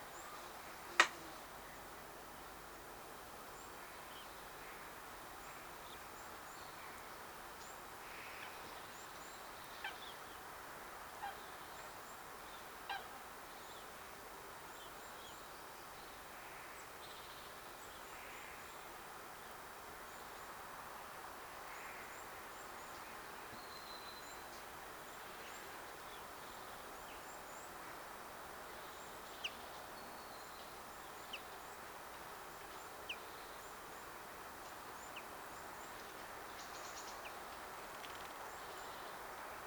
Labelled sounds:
Common Crane (Grus grus)
- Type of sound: begging call, call, flight call
- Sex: female, male
- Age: juvenile
- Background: Great Tit (Parus major)
- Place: Hov, Uppsala, Uppsala län, Sweden
- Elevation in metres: 30
- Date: 2015-09-21 10:30
- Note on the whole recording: Juvenile call at 00:21, 00:40, 01:07 , parents call 12s, 31s, 44s, 58s, 1.07, 1.12 and sounds more frequently with parents 01:38